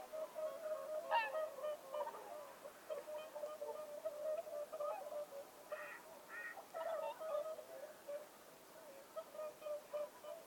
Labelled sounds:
Whooper Swan (Cygnus cygnus)
- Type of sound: alarm call, call
- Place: Gmina Przemków (near Przemków), polkowicki, Województwo dolnośląskie, Poland
- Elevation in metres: 130
- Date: 2019-12-22 16:20
- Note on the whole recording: fish pond, c.a. 100 birds on the water